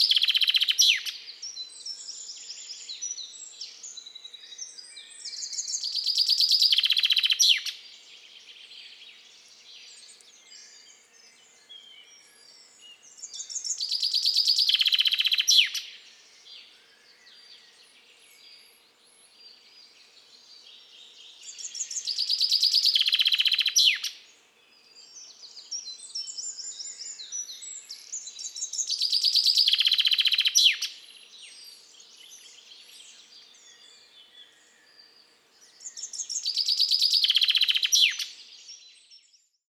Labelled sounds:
Common Chaffinch (Fringilla coelebs)
- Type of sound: song